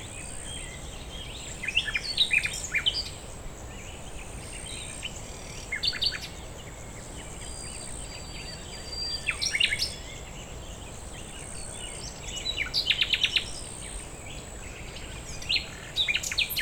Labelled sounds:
Common Nightingale (Luscinia megarhynchos)
- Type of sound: song